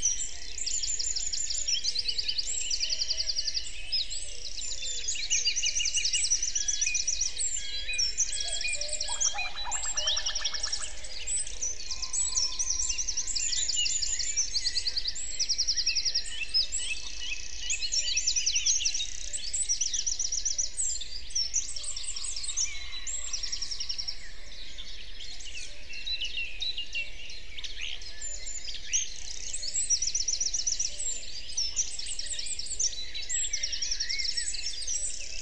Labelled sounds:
Common Cuckoo (Cuculus canorus)